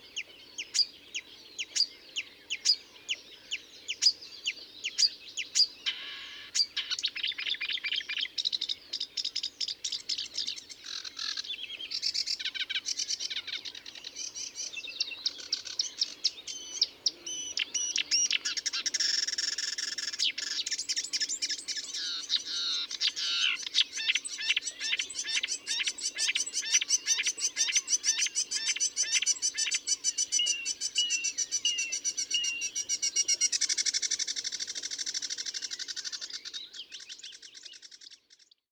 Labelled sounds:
Marsh Warbler (Acrocephalus palustris)
- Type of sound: song